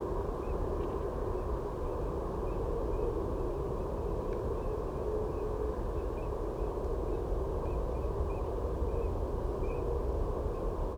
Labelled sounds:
Eurasian Teal (Anas crecca)
- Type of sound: flight call, nocturnal flight call
- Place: Knockabbey, Louth, County Louth, Ireland
- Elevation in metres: 40
- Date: 2023-01-06 07:00